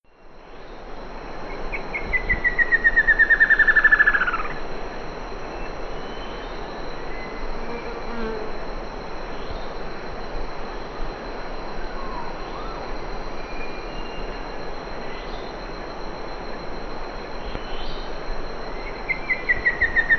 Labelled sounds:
Scarlet-rumped Trogon (Harpactes duvaucelii)
- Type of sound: song
- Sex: male
- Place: Sarawak; Sri Aman Division, Batang Ai National Park, Lubang Baya field station, Malaysia
- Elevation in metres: 150
- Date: 2017-09-29 08:10
- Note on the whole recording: ridgeline above river in primary forest Field Number: SWK2017 JRS 25